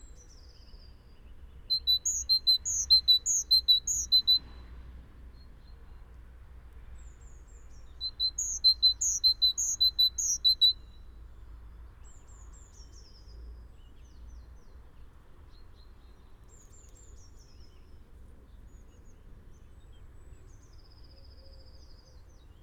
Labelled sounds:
Great Tit (Parus major)
- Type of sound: call